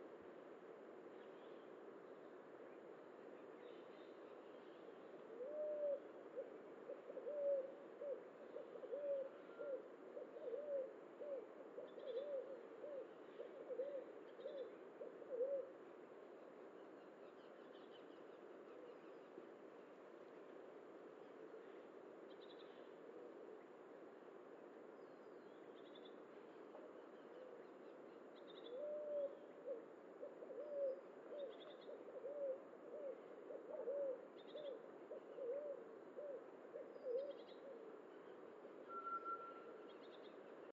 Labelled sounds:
Red-billed Pigeon (Patagioenas flavirostris)
- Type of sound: song